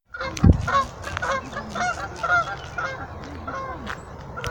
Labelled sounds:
Canada Goose (Branta canadensis)
- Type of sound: flight call
- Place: Oxford, Oxfordshire, England, United Kingdom
- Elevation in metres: 60
- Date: 2019-05-07 16:00
- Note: Two birds calling in flight after being flushed by rowers from the river. Flew towards a meadow. The buzzing sound was also made by the birds. Cloudy afternoon